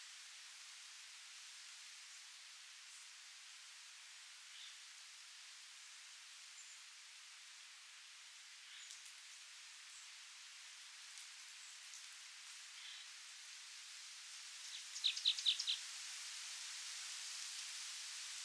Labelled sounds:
Canyon Towhee (Melozone fusca)
- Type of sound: song